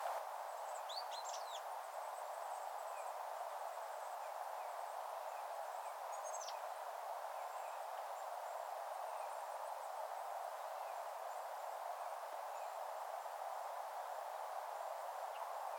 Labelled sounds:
Goldcrest (Regulus regulus)
- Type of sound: call, song
- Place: Siebentischwald, Augsburg, Bavarian Swabia, Bavaria(katta 1), Germany
- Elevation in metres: 500
- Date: 2016-02-12 07:00
- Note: "likeley subsong & soft calls" -- in mixed forest -- sound was trapped